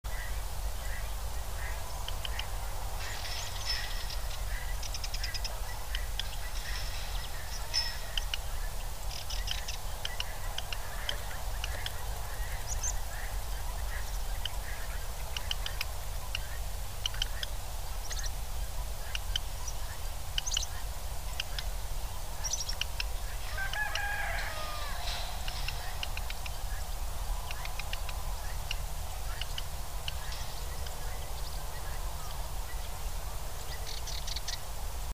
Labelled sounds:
Black Redstart (Phoenicurus ochruros)
- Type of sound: call
- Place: espartinas, sevilla, andalucía, Spain
- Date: 2017-01-13